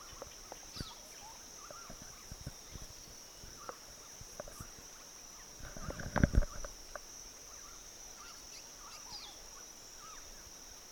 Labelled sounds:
Montezuma Oropendola (Psarocolius montezuma)
- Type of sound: call
- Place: TCU Research Station, Costa Rica
- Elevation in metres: 700
- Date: 2011-05-18 16:00
- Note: calls from colony